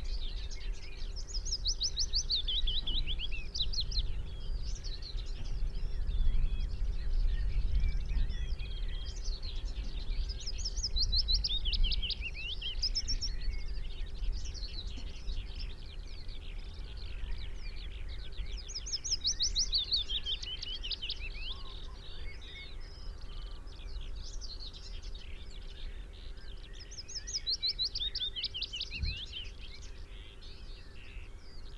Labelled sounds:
Willow Warbler (Phylloscopus trochilus)
- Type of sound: song